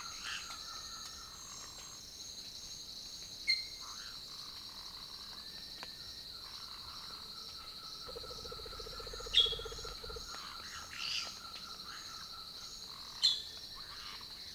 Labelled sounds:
Black-headed Parrot (Pionites melanocephalus)
- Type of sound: song